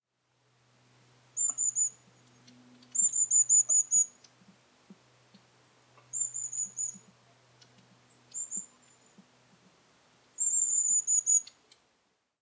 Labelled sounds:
Long-tailed Tit (Aegithalos caudatus)
- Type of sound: call
- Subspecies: europaeus
- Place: Sigoyer, Hautes-Alpes, Provence-Alpes-Côte d'Azur, France
- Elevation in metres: 1400
- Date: 2015-11-14 17:00